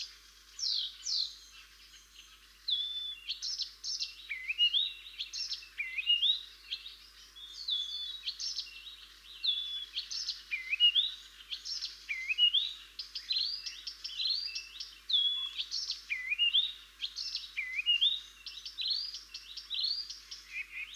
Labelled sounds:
Blyth's Reed Warbler (Acrocephalus dumetorum)
- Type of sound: song